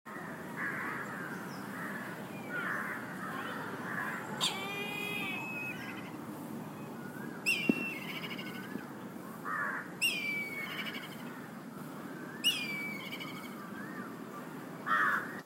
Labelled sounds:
Black Eagle (Ictinaetus malaiensis)
- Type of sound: song
- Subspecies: malaiensis
- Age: adult
- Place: Payyavoor, Kannur, Kerala, India
- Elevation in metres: 80
- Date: 2024-03-12 12:30